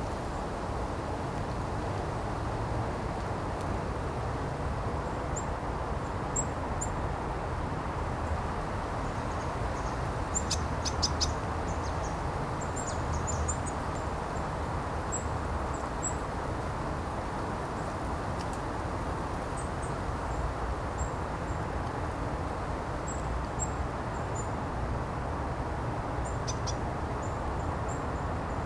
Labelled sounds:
Willow Tit (Poecile montanus)
- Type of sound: call